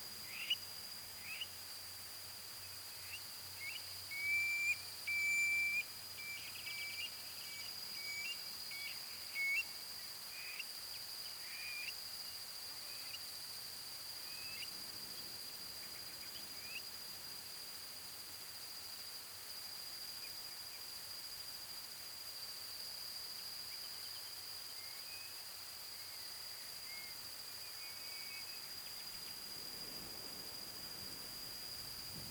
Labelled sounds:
Eurasian Stone-curlew (Burhinus oedicnemus)
- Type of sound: song